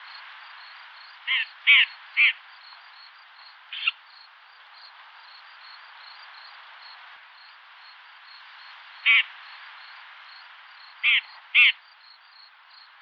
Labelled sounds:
Red-backed Shrike (Lanius collurio)
- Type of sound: call
- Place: Enisala, Comuna Sarichioi, Județul Tulcea, Romania
- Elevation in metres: 20
- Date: 2014-06-24 17:30